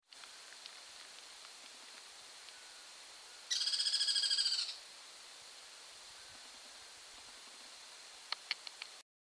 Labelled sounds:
Sepia-capped Flycatcher (Leptopogon amaurocephalus)
- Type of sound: song
- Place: Belo Oriente, Minas Gerais, Brazil
- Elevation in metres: 260
- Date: 2014-04-02 11:00